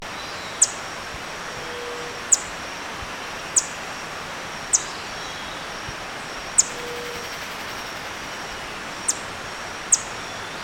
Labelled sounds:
American Redstart (Setophaga ruticilla)
- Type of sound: call
- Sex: female
- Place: Bosques de Bavaria, Villavicencio, Meta, Colombia
- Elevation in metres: 650
- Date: 2017-01-20 09:00
- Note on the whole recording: Hembra, se alimento varias veces entre los llamados